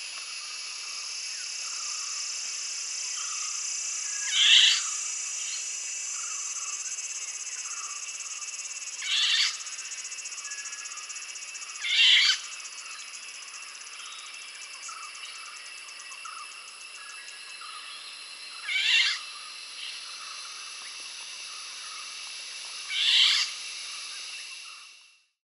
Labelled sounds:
Indian Golden Oriole (Oriolus kundoo)